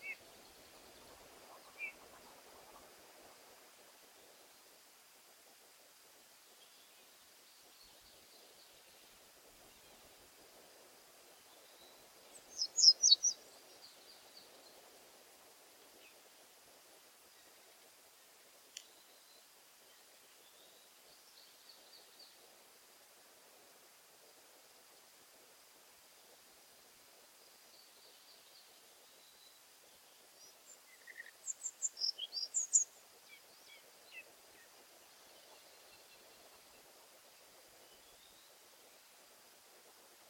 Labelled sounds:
Semicollared Flycatcher (Ficedula semitorquata)
- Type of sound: song